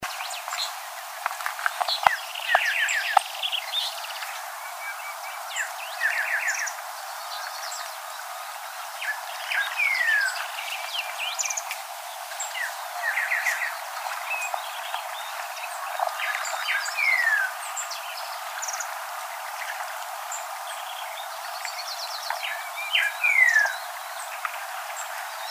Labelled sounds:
Blue-grey Saltator (Saltator coerulescens)
- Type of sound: song
- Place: Reserva Ecológica Costanera Sur, Buenos Aires, Argentina
- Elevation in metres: 0
- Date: 2015-09-27 11:00